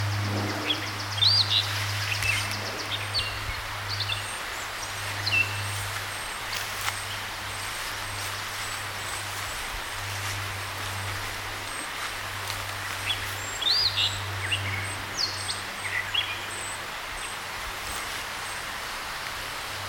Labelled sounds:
Grey Catbird (Dumetella carolinensis)
- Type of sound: Imitating Eastern Phoebe, mimicry/imitation, song
- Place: Kidder Township (near ALBRIGHTSVLLE), Carbon County, Pennsylvania, United States
- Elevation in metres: 480
- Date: 2020-06-21 14:00